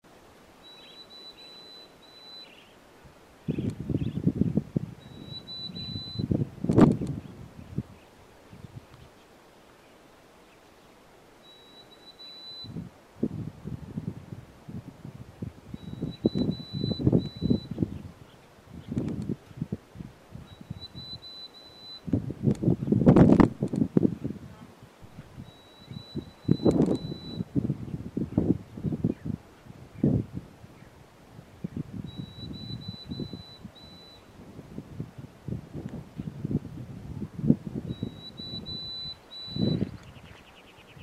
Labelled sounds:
Pied Honeyeater (Certhionyx variegatus)
- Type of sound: song
- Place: Bowra Station, near Cunnamulla, Queensland, Australia
- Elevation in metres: 200
- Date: 2014-10-02 09:00